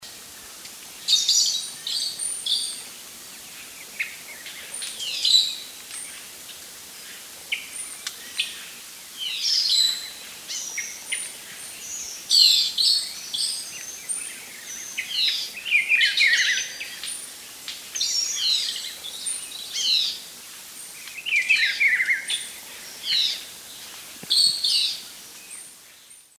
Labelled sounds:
Blacksmith Thrush (Turdus subalaris)
- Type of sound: song
- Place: Road to Remanso, Lençóis, Chapada Diamantina, BA, Brazil
- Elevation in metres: 400
- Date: 1997-07-22 08:36